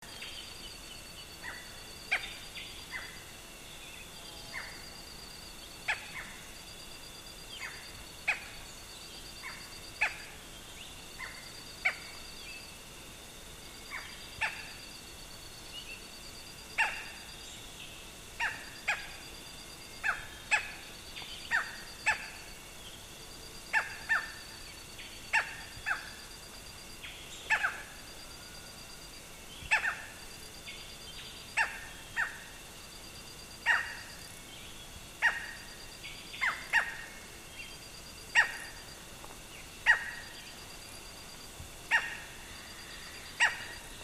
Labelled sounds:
Barred Forest Falcon (Micrastur ruficollis)
- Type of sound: call
- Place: RNA El Dorado, Sierra de Santa Marta, Magdalena, Colombia
- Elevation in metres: 1900
- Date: 2010-02-08 17:30
- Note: a pair calling to each other after playback